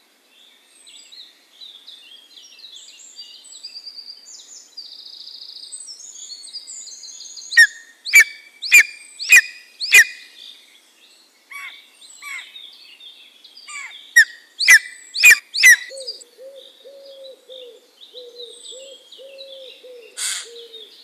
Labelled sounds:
Lesser Spotted Eagle (Clanga pomarina)
- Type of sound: call